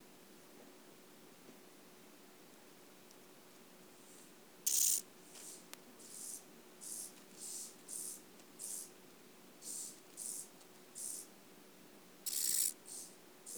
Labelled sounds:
Field Grasshopper (Chorthippus brunneus)
- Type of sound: calling song
- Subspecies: brunneus
- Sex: male
- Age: adult
- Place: Ticino, Sopraceneri, Val Vegornèss, N. Sonogno, Switzerland
- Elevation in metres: 900
- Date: 1992-10-02
- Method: studio recording